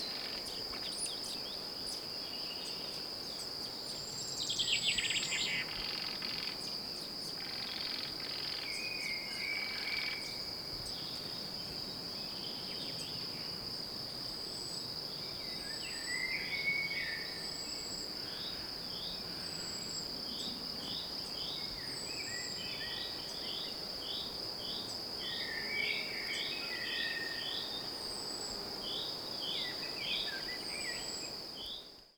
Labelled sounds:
Common Chaffinch (Fringilla coelebs)
- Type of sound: call